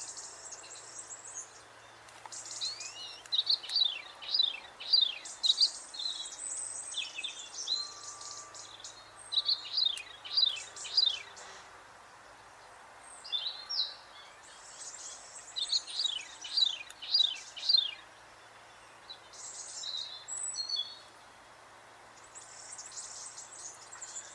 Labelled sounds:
Melodious Warbler (Hippolais polyglotta)